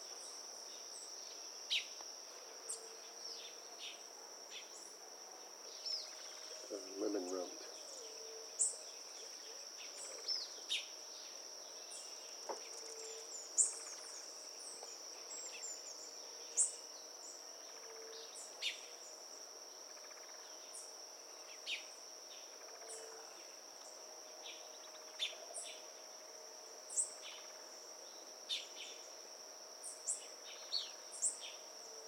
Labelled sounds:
Coopmans's Elaenia (Elaenia brachyptera)
- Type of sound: call